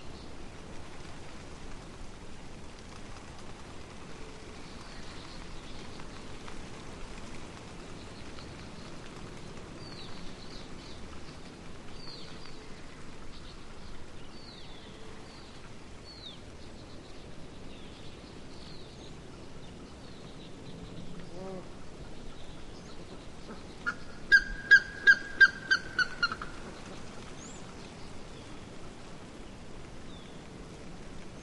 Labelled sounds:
Plumbeous Ibis (Theristicus caerulescens)
- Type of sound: song